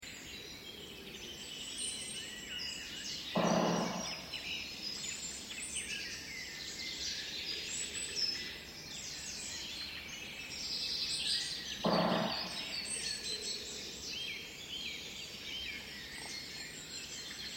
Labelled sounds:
Black Woodpecker (Dryocopus martius)
- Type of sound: drumming
- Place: Ternand, Rhône, Auvergne-Rhône-Alpes, France
- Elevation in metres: 600
- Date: 2019-02-26 07:30